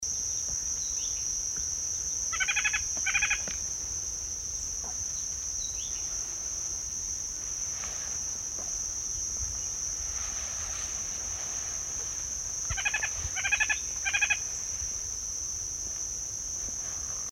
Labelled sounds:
Santa Marta Foliage-gleaner (Clibanornis rufipectus)
- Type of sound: song
- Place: Magdalena: San Lorenzo ridge, Sierra Nevada de Santa Marta, Colombia
- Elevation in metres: 1200
- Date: 2007-02-15 14:50
- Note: Edge of semi-humid forest. Krabbe (2008) cut 2. Tape reference: B 95-98